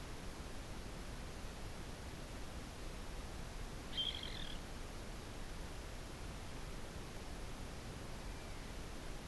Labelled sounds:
Water Rail (Rallus aquaticus)
- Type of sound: call
- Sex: female
- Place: Tjele, Viborg Municipality, Central Denmark Region, Denmark
- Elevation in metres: 10
- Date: 2021-07-08 01:30